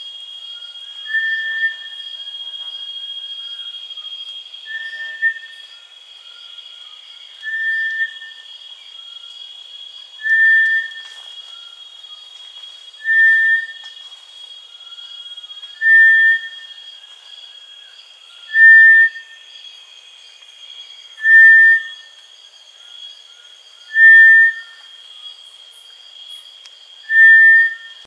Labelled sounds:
Cinereous Tinamou (Crypturellus cinereus)
- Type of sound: song